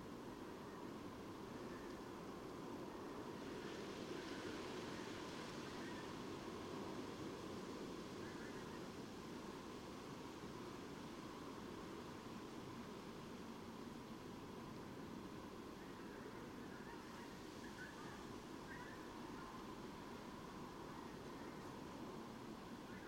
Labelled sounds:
Pink-footed Goose (Anser brachyrhynchus)
- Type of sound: nocturnal flight call